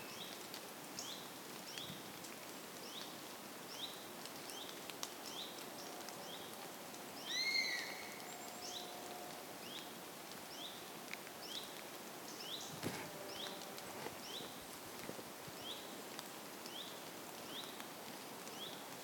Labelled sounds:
European Honey Buzzard (Pernis apivorus)
- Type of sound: call